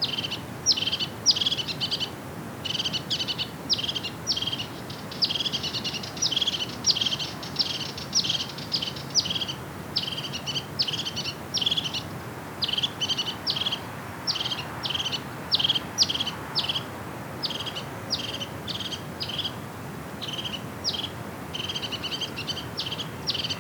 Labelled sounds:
European Crested Tit (Lophophanes cristatus)